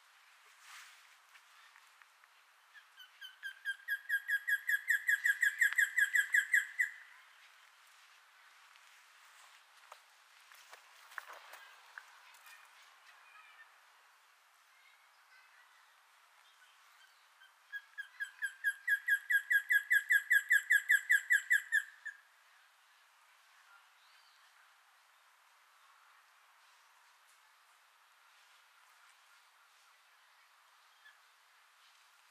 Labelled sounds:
Buff-throated Woodcreeper (Xiphorhynchus guttatus)